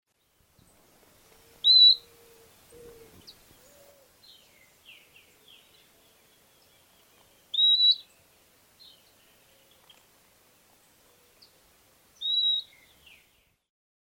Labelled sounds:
Southern Beardless Tyrannulet (Camptostoma obsoletum)
- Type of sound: call
- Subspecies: obsoletum
- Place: Estancia El Potrero, Gualeguaychu, Entre Rios, Argentina
- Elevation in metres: 30